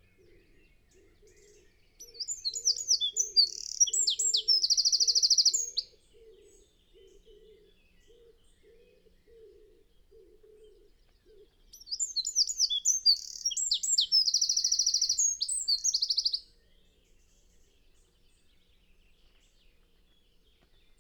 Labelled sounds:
Eurasian Wren (Troglodytes troglodytes)
- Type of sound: song